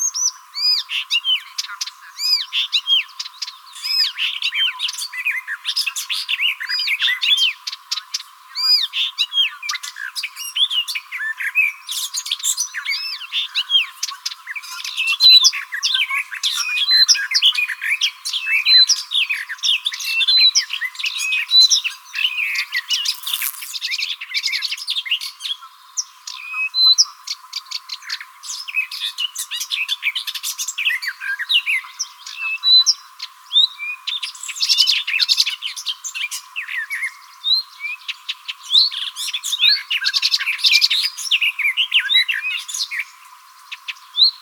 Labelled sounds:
Blyth's Reed Warbler (Acrocephalus dumetorum)
- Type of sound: song